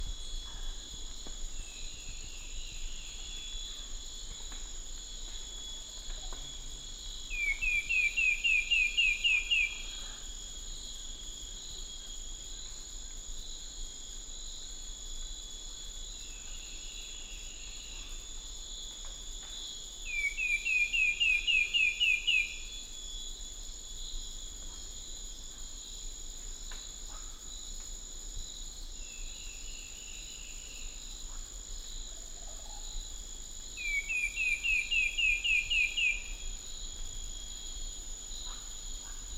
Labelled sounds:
Sooty Antbird (Percnostola fortis)
- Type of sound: song
- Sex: male
- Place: North of Los Indios, Federico Roman, Pando Department, Bolivia
- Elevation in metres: 150
- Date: 2021-08-29 07:57
- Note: female sings 6 notes in the background, male average 9 notes